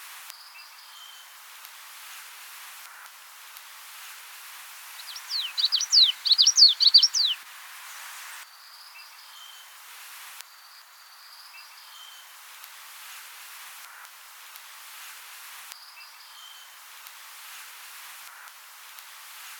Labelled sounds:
Common Yellowthroat (Geothlypis trichas)
- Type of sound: song